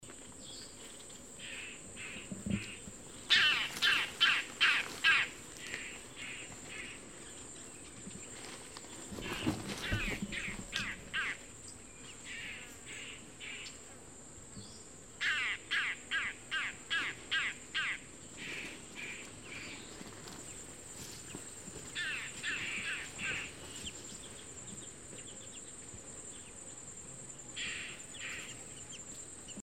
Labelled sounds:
Broad-billed Roller (Eurystomus glaucurus)
- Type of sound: alarm call
- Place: KARFIGUELA, Burkina Faso
- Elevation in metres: 280
- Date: 2012-12-04 11:30
- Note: Almost 2 individuals